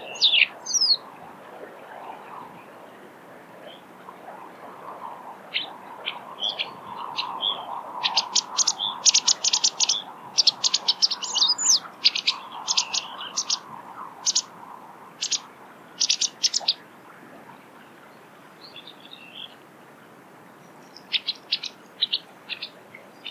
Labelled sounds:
White Wagtail (Motacilla alba)
- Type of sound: song